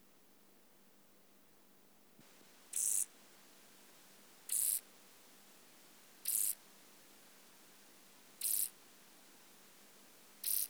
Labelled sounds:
Field Grasshopper (Chorthippus brunneus)
- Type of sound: calling song
- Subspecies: brunneus
- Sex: male
- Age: adult
- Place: Ticino, über Bosco/Gurin, Switzerland
- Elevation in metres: 1500
- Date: 1991-09-22
- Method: studio recording